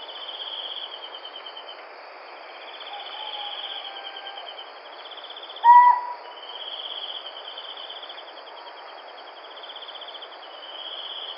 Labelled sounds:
Rinjani Scops Owl (Otus jolandae)
- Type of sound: song